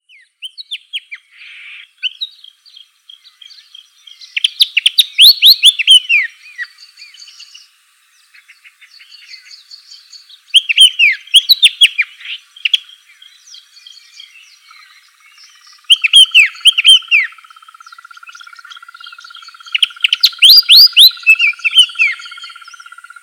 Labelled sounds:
Chestnut-vented Warbler (Curruca subcoerulea)
- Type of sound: call
- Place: City of Matlosana, Southern DC, North West, South Africa
- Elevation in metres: 1400
- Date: 2020-11-03 08:30